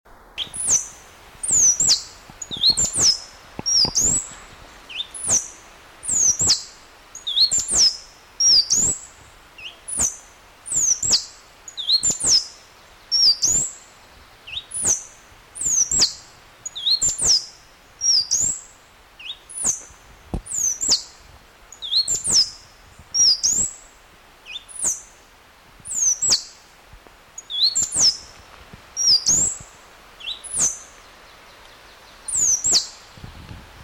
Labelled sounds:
Grey-browed Brushfinch (Arremon assimilis)